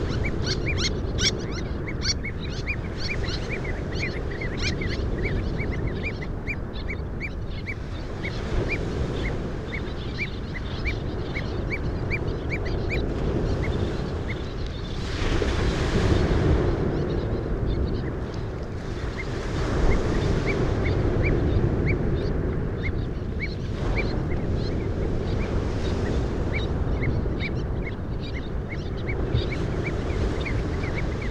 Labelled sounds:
Little Tern (Sternula albifrons)
- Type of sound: call